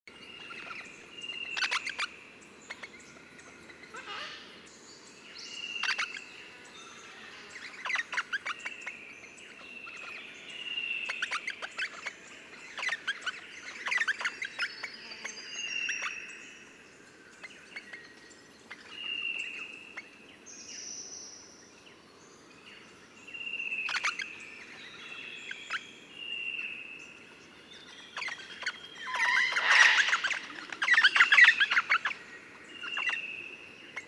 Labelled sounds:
Crimson Rosella (Platycercus elegans)
- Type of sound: call
- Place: Sherbrooke Forest, Belgrave, Victoria, Australia
- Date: 2012-01-01 08:00